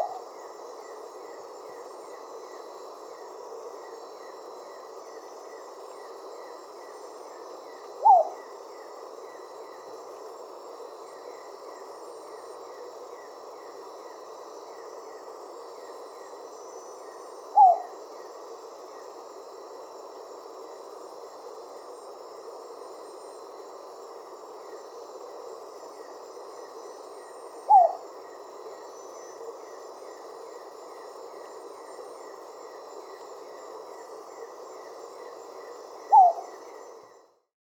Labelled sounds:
Collared Scops Owl (Otus lettia)
- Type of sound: song